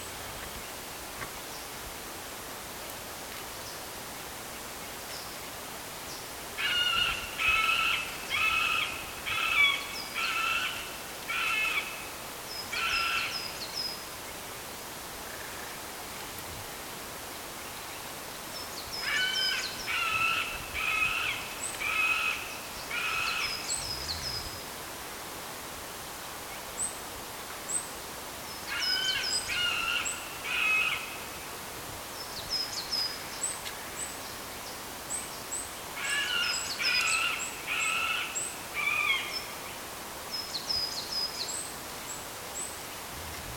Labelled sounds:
Middle Spotted Woodpecker (Dendrocoptes medius)
- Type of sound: alarm call, call
- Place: Kot, Dobravica, Ig, Slovenia
- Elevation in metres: 400
- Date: 2022-12-27 12:00